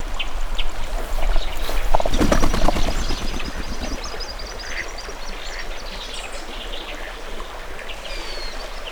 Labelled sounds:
Meller's Duck (Anas melleri)
- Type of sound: booming, call
- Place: Bemanevika, Bealanana District, Mahajanga Province, Madagascar
- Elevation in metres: 1600
- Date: 2020-12-05 06:00